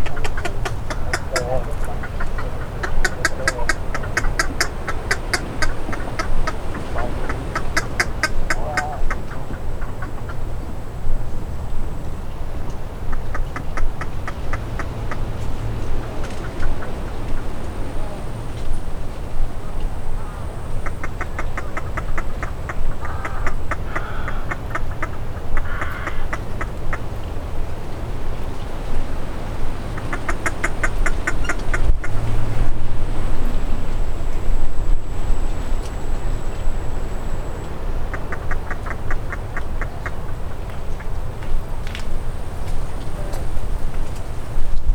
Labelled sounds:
Green Heron (Butorides virescens)
- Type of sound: call